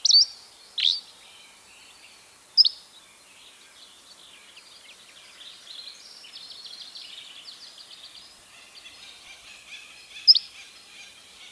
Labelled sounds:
American Dusky Flycatcher (Empidonax oberholseri)
- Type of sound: song